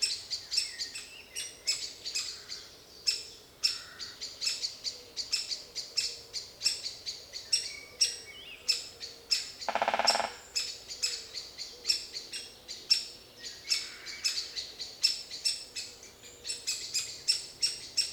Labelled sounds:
Great Spotted Woodpecker (Dendrocopos major)